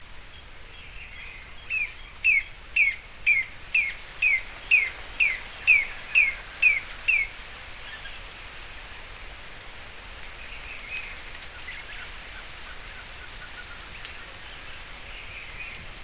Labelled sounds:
Narrow-billed Antwren (Formicivora iheringi)
- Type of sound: song
- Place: Boa Nova dry area, Bahia, Brazil
- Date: 2004-02-04 08:30
- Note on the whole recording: ID certainty 100%. (Archiv. tape 307 side A track 2 seq. B)